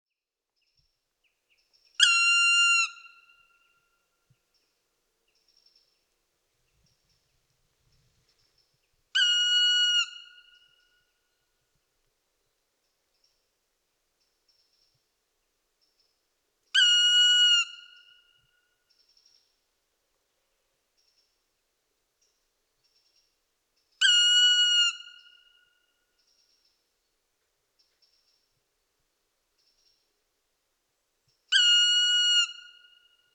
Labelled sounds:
Black Woodpecker (Dryocopus martius)
- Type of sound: call
- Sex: male
- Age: adult
- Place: Stensjön, Bjuråker, Hälsingland, Sweden
- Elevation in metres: 360
- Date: 2022-07-24 06:16
- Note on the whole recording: SNR: 65 dB(ISO/ITU) Recorded: General observations: Old-growth northern coniferous forest/taiga (Stensjön Nature Reserve): Scots pine, Norway spruces, birches, willow and rowan trees. Black Woodpecker lands on the top of a dead spruce tree and starts calling. Clear skies. Temperature: 7°C/44.6°F. No wind. Sound classification and rendering: Cramp, S. and Simmons (ed.) (1985) The Birds of the Western Palearctic, Volume 4: Terns to Woodpeckers. Oxford University Press, Oxford. Other distinguishable species: